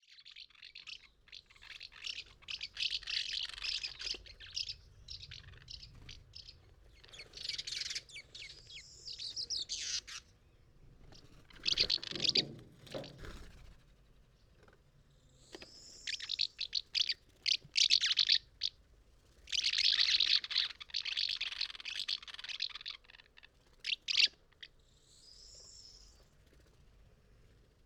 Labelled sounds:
Common House Martin (Delichon urbicum)
- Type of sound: call, flight call, song
- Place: Vega de Talavera de la Reina (near La Pueblanueva), Toledo, Castile-La Mancha, Spain
- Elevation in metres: 480
- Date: 2022-04-30 18:00